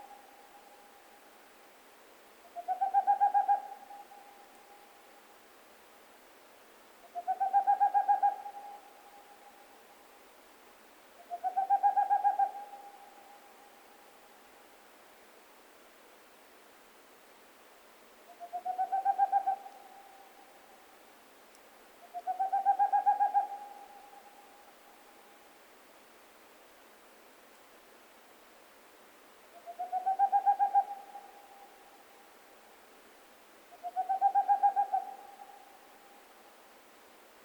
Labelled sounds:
Boreal Owl (Aegolius funereus)
- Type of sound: song